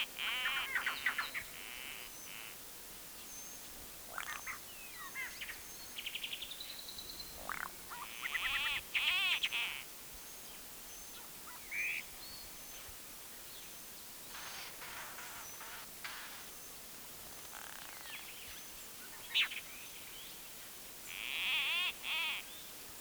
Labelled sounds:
Peruvian Plantcutter (Phytotoma raimondii)
- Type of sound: song